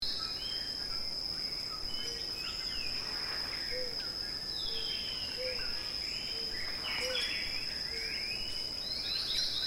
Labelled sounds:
Narina Trogon (Apaloderma narina)
- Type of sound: song
- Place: Mbam et Djerem National Park, WCS research station for Chimpanzee studies, main camp, Cameroon
- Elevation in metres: 750
- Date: 2019-03-04 08:00
- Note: I heard this male in a morning chorus near a forest gap within forest interior. I sang only twice. I could not see this species in the park. Recording distance was probably 15 meters